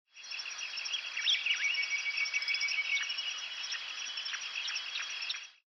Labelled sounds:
Marsh Tchagra (Bocagia minuta)
- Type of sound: song
- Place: Mutinondo Wilderness area, Northern Province, Zambia
- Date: 2017-12-14 07:15